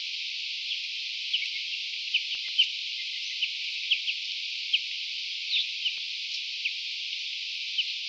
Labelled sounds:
Common Chaffinch (Fringilla coelebs)
- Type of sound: call
- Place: Uzein, Pyrénées-Atlantiques, Aquitaine, France
- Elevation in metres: 170
- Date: 2013-11-21 16:30
- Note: At the edge of a lake. Could this be Carduelis spinus? Thank you in advance for your help. Bernard. Id by Herman van der Meer, Jacques Girard